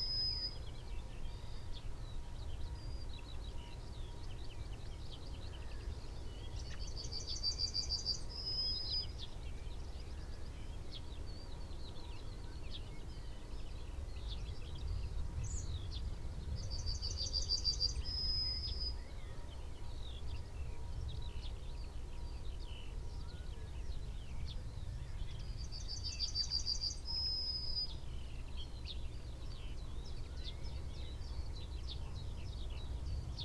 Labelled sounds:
Common Chiffchaff (Phylloscopus collybita)